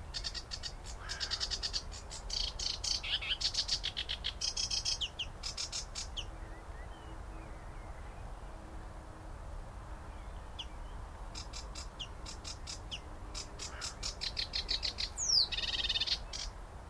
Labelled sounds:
Sedge Warbler (Acrocephalus schoenobaenus)
- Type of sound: Song